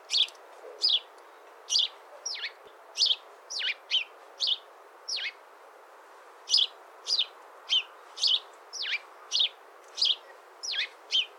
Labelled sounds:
House Sparrow (Passer domesticus)
- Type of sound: song
- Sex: male
- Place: Maarssen, Stichtse Vecht, Utrecht, Netherlands
- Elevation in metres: 0
- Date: 2021-09-26 17:40